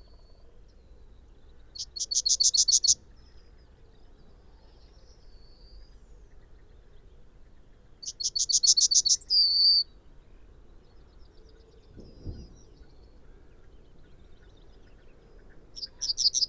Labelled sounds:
Yellowhammer (Emberiza citrinella)
- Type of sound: song